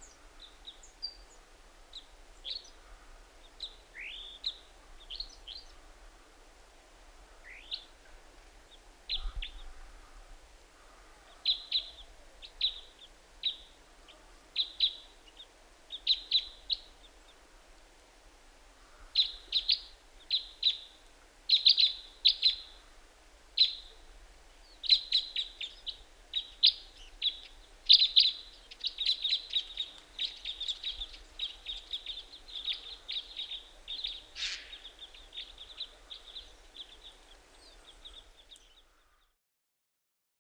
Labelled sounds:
Red Crossbill (Loxia curvirostra)
- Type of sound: flight call